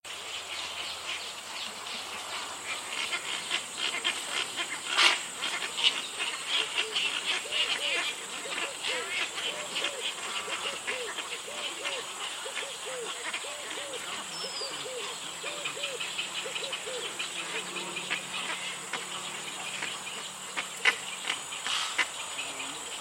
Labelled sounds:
Western Cattle Egret (Bubulcus ibis)
- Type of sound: call
- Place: Port Elizabeth, Port Elizabeth, Eastern Cape, South Africa
- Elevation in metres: 10
- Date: 2015-10-31 12:00